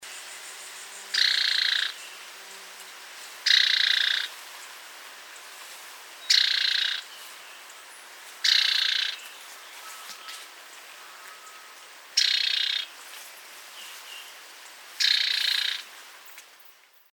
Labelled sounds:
Rufous-capped Spinetail (Synallaxis ruficapilla)
- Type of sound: call
- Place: Parque do Zizo, Sao Paulo state, Brazil
- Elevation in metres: 650
- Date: 2006-11-05 09:19